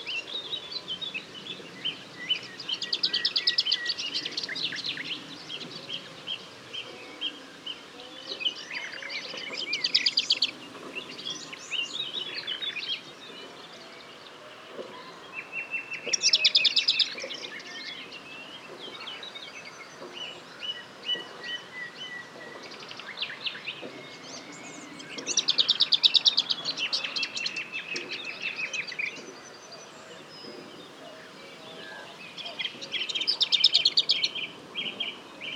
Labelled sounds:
Lesser Whitethroat (Curruca curruca)
- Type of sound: song